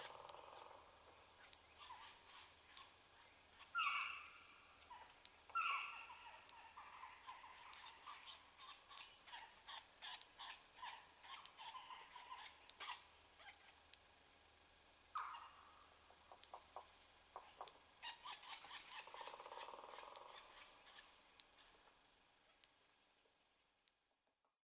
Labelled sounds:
Great Spotted Woodpecker (Dendrocopos major)